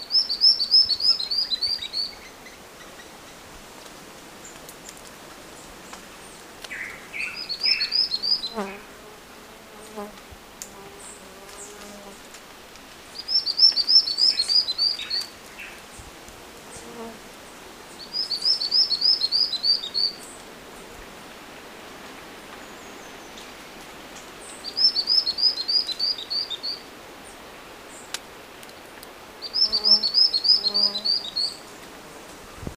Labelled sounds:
White-bibbed Antbird (Myrmoderus loricatus)
- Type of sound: song